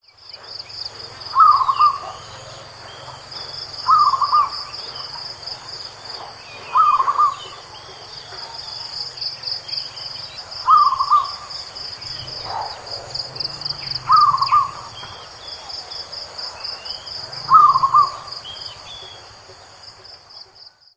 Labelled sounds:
Zebra Dove (Geopelia striata)
- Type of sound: song
- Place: Tambon Khao Khram, Amphoe Mueang Krabi, Chang Wat Krabi, Thailand
- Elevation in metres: 20
- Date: 2008-12-22 07:00